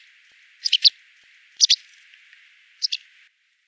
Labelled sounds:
White Wagtail (Motacilla alba)
- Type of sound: alarm call
- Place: Trappola near Principina a Mare, Grosseto, Tuscany, Italy
- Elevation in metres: 0
- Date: 2016-01-24 16:30